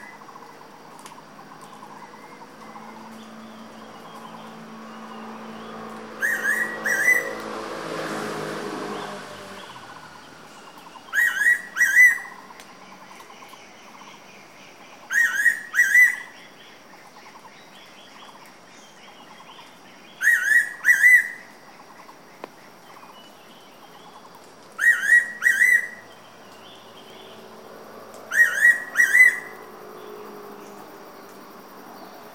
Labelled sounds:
Fairy Pitta (Pitta nympha)
- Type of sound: song